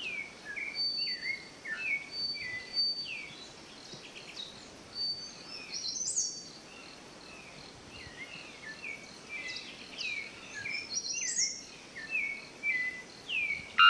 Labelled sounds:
Clay-colored Thrush (Turdus grayi)
- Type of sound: song